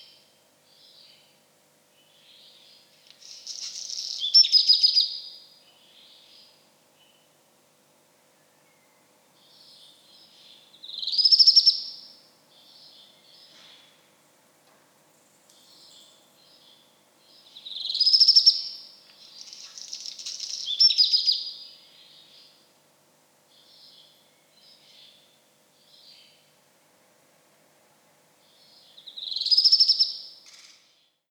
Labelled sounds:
Black Redstart (Phoenicurus ochruros)
- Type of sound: song